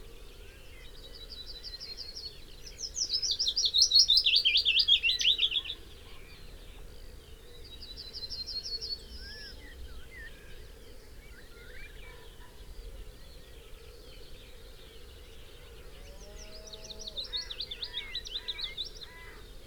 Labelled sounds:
Willow Warbler (Phylloscopus trochilus)
- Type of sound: song
- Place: Ryedale (near West Lutton), North Yorkshire, England, United Kingdom
- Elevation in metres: 100
- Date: 2012-06-10 05:50